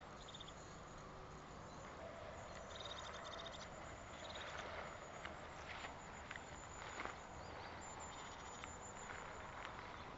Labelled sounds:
European Crested Tit (Lophophanes cristatus)
- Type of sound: call
- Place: Zvenigovsky District, Mari El Republic, Russian Federation
- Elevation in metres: 60
- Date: 2013-08-13 11:00